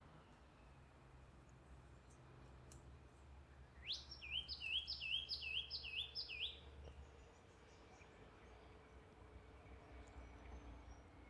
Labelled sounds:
Australian Golden Whistler (Pachycephala pectoralis)
- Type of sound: call, song
- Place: Miandetta, Devonport City Council, Tasmania, Australia
- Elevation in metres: 10
- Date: 2017-04-11 09:00